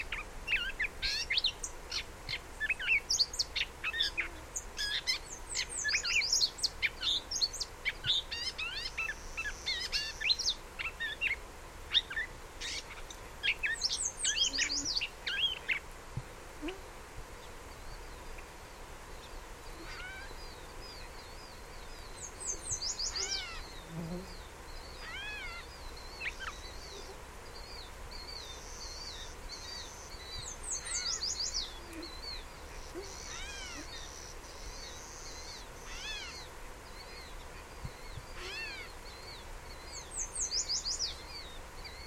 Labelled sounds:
Grey Catbird (Dumetella carolinensis)
- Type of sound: song
- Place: Heritage Marsh, Foam Lake, Saskatchewan, Canada
- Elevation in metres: 550
- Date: 2015-05-24 12:09
- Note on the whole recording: Recorded using a Sennheiser ME64/K6 mic on Olympus LS-14 recorder. Modifications: None